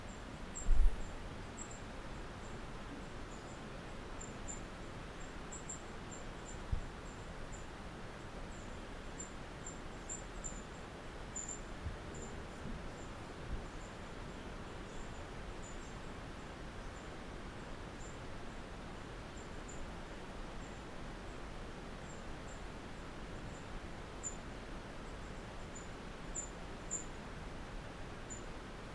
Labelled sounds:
Blue-headed Sunbird (Cyanomitra alinae)
- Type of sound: call, song
- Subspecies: alinae
- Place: Rwenzori Mountains, Western Region, Uganda
- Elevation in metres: 2600
- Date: 2023-06-27 07:30